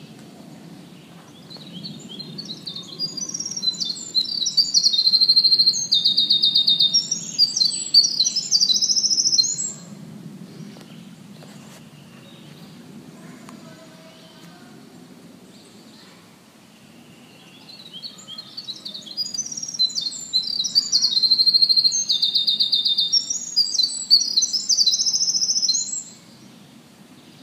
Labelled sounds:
Winter Wren (Troglodytes hiemalis)
- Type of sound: song
- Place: Boston Township (near Peninsula), Summit County, Ohio, United States
- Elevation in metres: 320
- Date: 2017-06-02 10:30
- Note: Cuyahoga Valley National Park Ledges Trail near Icebox Cave